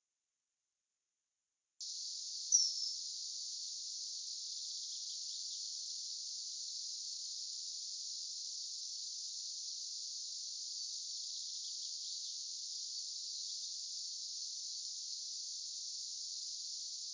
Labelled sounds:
Common Kingfisher (Alcedo atthis)
- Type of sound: call